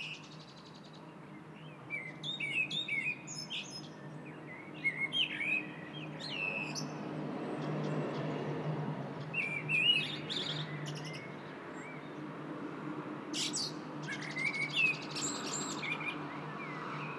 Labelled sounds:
Common Blackbird (Turdus merula)
- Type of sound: song